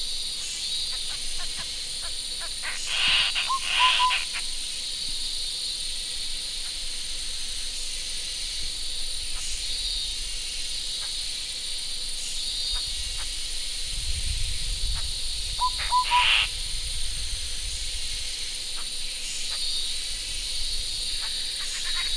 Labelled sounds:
Fluffy-backed Tit-Babbler (Macronus ptilosus)
- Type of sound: song